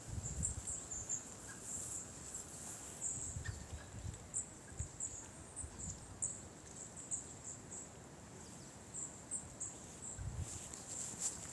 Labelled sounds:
Long-tailed Tit (Aegithalos caudatus)
- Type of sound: call
- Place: Gmina Kęty (near Kęty), Powiat oświęcimski, Małopolskie, Poland
- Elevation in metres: 280
- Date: 2023-12-25 15:10
- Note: urban habitat